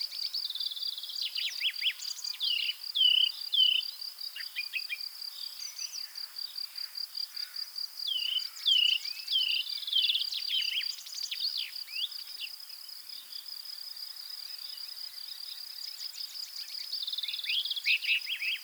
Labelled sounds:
Song Thrush (Turdus philomelos)
- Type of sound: song